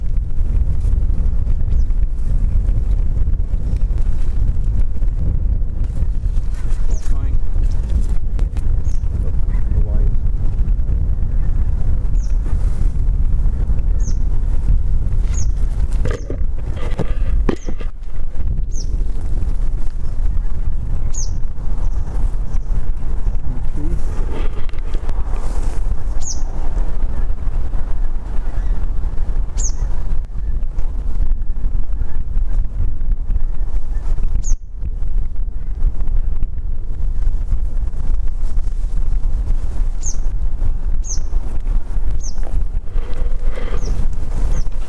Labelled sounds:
Eastern Yellow Wagtail (Motacilla tschutschensis)
- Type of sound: flight call
- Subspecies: tschutschensis
- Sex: male
- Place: Great Britain (near Sedgeford), Norfolk, England, United Kingdom
- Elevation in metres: 40
- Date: 2019-12-29 11:15
- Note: Some editing out of background noise. Bird calling in flight, and perched in trees overhead